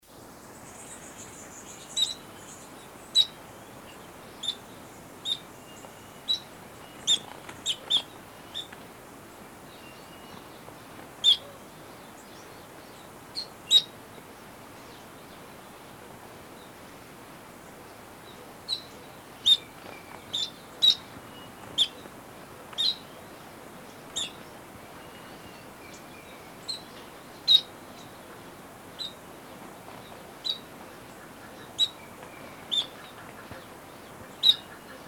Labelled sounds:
Orange-banded Flycatcher (Nephelomyias lintoni)
- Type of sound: call
- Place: Zamora-Chinchipe: camp on Ventanilla-Christopher Parson trail, Reserva Tapichalaca, Ecuador
- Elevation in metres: 2420
- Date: 2005-09-04 06:35